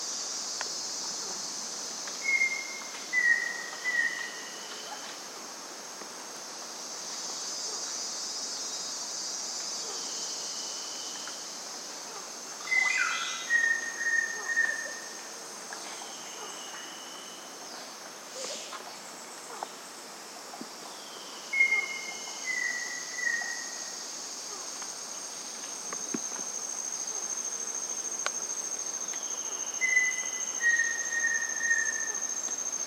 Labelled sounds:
Black-faced Antthrush (Formicarius analis)
- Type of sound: song
- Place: Plantation Trail, Panama
- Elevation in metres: 170
- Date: 2012-08-27 10:30